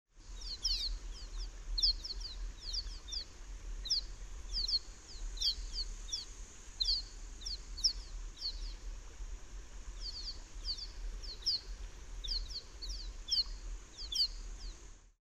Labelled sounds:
Lesser Striped Swallow (Cecropis abyssinica)
- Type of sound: call
- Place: Queen Elizabeth National Park, Uganda
- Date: 2022-06-24 09:00